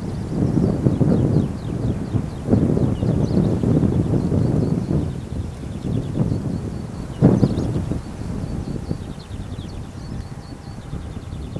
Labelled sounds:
Eurasian Skylark (Alauda arvensis)
- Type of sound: song